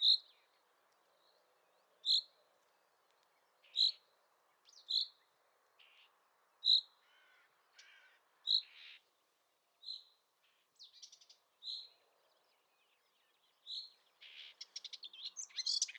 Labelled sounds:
Common Chaffinch (Fringilla coelebs)